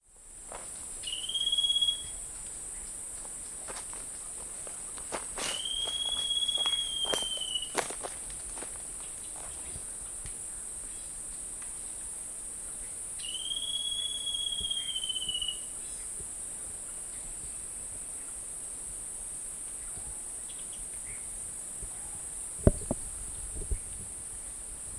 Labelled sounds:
Trilling Gnatwren (Ramphocaenus melanurus)
- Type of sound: call
- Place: La Ensenada, Costa Rica
- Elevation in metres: 10
- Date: 2015-07-18 10:30